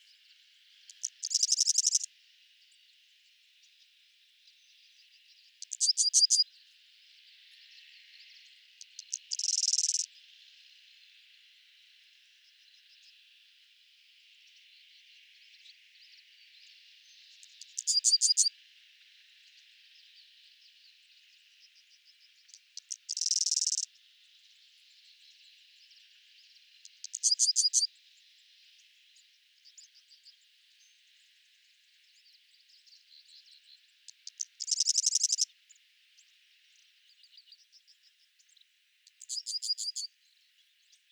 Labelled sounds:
Grass Wren (Cistothorus platensis)
- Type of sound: song